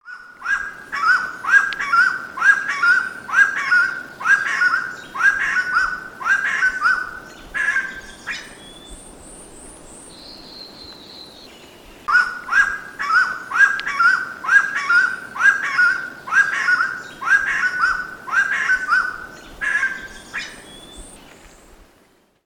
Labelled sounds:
Buffy-crowned Wood Partridge (Dendrortyx leucophrys)
- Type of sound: song
- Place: Volcan Irazu National Park, Costa Rica
- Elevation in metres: 3400
- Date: 2019-07-14 07:30
- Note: Looped once